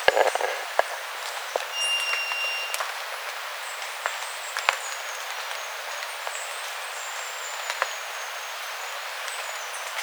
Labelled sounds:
White-eared Solitaire (Entomodestes leucotis)
- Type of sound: song